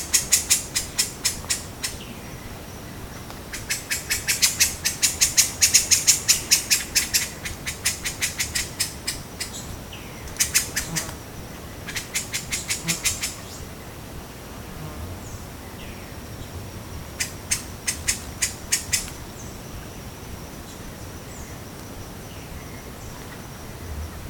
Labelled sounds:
Red-crowned Ant Tanager (Habia rubica)